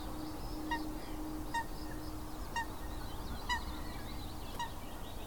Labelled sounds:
Eurasian Coot (Fulica atra)
- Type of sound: call
- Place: Loch Flemington, Highland Council, Scotland, United Kingdom
- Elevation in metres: 40
- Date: 2020-06-03 13:30